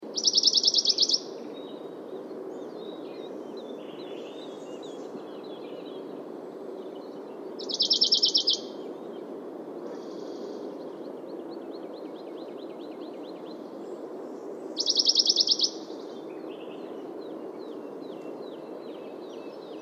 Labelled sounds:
Western Bonelli's Warbler (Phylloscopus bonelli)
- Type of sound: song
- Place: Plans de la Vinya nova, Collbató, Catalunya, Spain
- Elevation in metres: 400
- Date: 2012-06-20 06:51